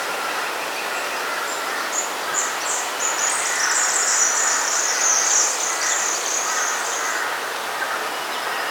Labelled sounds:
Red-backed Fairywren (Malurus melanocephalus)
- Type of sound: song
- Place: Mooloolah River NP, Sippy Downs, Queensland, Australia
- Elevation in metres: 10
- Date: 2015-07-08 07:03